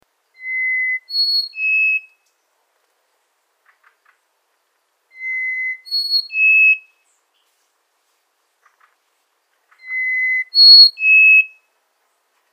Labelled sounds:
Chestnut-breasted Wren (Cyphorhinus thoracicus)
- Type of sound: song
- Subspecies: thoracicus
- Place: Abra Maruncunca, Puno, Peru
- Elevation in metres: 2050
- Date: 2009-11-08 11:20